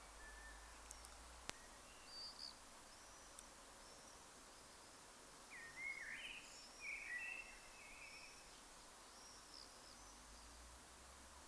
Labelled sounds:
Common Swift (Apus apus)